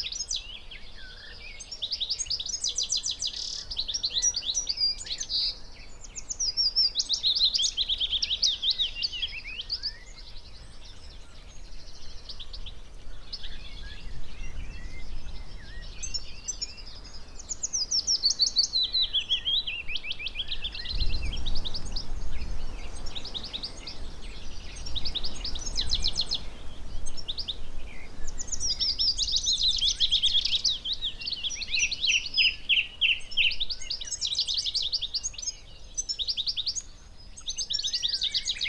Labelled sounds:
European Goldfinch (Carduelis carduelis)